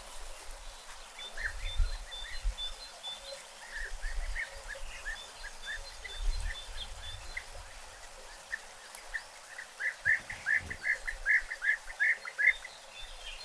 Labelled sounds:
European Bee-eater (Merops apiaster)